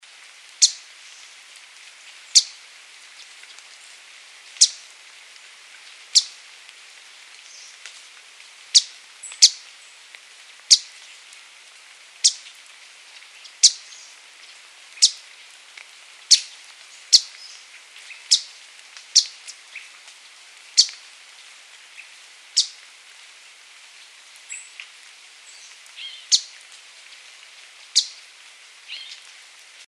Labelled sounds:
Buff-throated Warbling Finch (Microspingus lateralis)
- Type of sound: call
- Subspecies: lateralis
- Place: Itatiaia NP, RJ, Brazil
- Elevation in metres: 1700
- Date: 2005-05-23 06:50